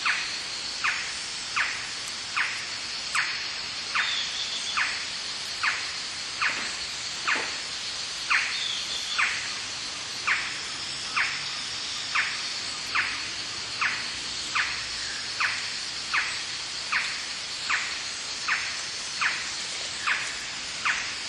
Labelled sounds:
Barred Forest Falcon (Micrastur ruficollis)
- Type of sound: call